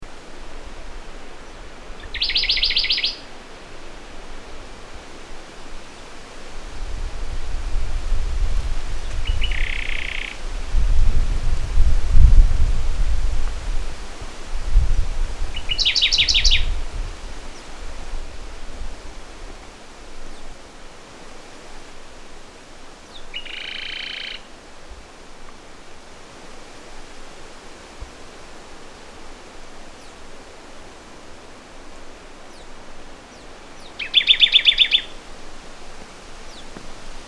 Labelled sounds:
Radde's Warbler (Phylloscopus schwarzi)
- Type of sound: song
- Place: Honghe National Nature Reserve, Heilongjiang, China
- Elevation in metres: 50
- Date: 2012-06-30 16:15
- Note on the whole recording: Singing from mid levels in deciduous trees of platation forest. Same bird as on XC113523, in response to playback of that call